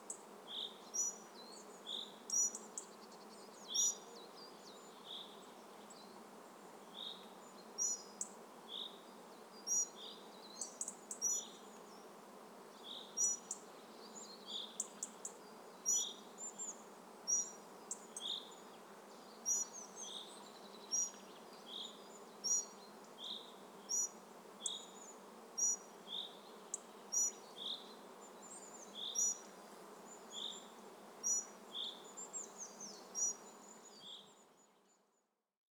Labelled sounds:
Dunnock (Prunella modularis)
- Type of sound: call